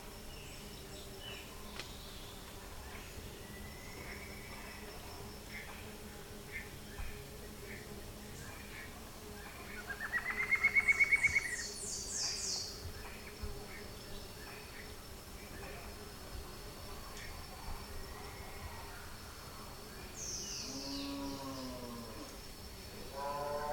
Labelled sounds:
Rusty-breasted Antpitta (Grallaricula ferrugineipectus)